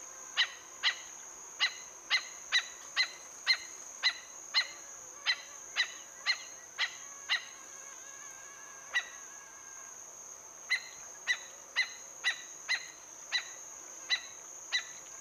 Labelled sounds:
Black-necked Stilt (Himantopus mexicanus)
- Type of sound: call